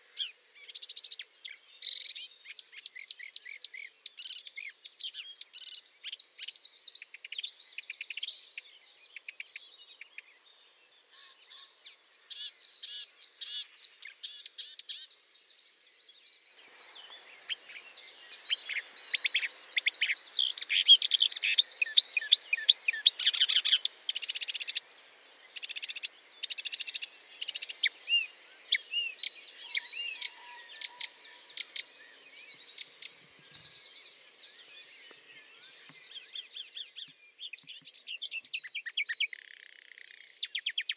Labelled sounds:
Marsh Warbler (Acrocephalus palustris)
- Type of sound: song